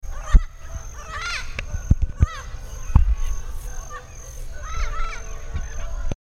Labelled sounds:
Turquoise-fronted Amazon (Amazona aestiva)
- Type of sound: flight call
- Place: Iporá, State of Goiás, Brazil
- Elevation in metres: 600
- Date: 2012-12-10 06:59
- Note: The specimens were flying over Fazenda Tamanduá. I thank Stella K. Moreira and Kelma A. Santos to the help during fieldwork